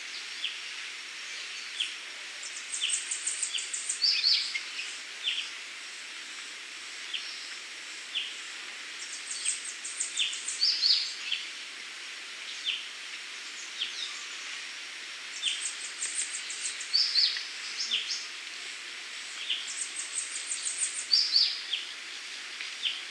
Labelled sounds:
Guianan Tyrannulet (Zimmerius acer)
- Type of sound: call